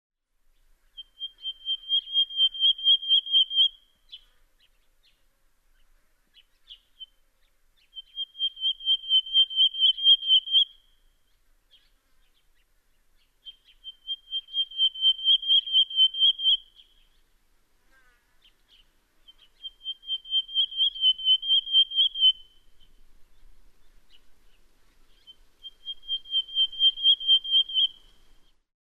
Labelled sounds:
Chestnut Quail-thrush (Cinclosoma castanotum)
- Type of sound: song
- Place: Old Calder Highway, Hattah, Victoria, Australia
- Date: 2023-10-19 16:00